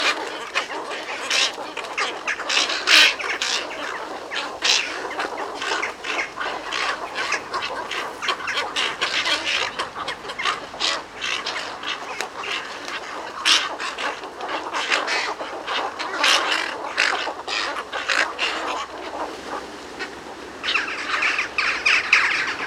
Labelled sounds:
Western Cattle Egret (Bubulcus ibis)